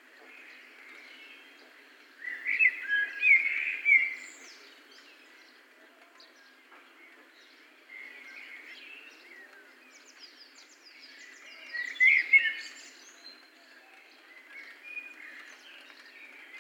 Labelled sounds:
Common Blackbird (Turdus merula)
- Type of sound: song